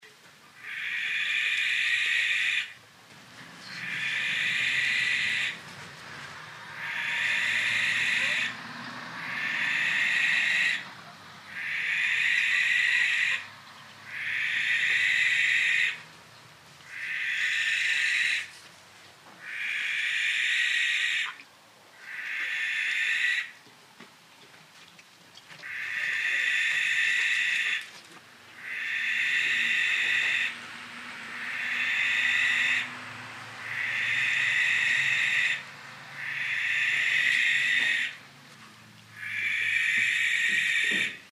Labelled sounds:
Western Barn Owl (Tyto alba)
- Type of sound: alarm call
- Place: Borne, Borne, Overijssel, Netherlands
- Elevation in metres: 20
- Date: 2012-05-14 21:30